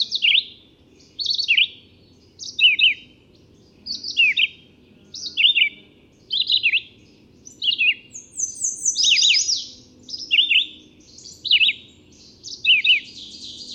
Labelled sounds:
Red-eyed Vireo (Vireo olivaceus)
- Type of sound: song